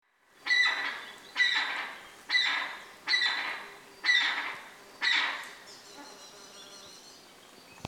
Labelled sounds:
Brown Eared Pheasant (Crossoptilon mantchuricum)
- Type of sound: call
- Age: adult
- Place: 小龙门国家森林公园, Beijing, China
- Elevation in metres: 1200
- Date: 2019-06-01 07:17